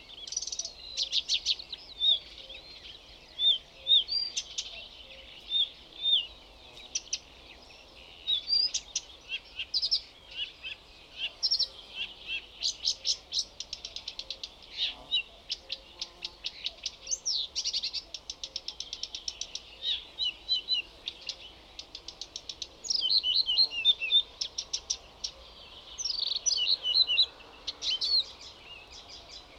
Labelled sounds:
Blyth's Reed Warbler (Acrocephalus dumetorum)
- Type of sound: song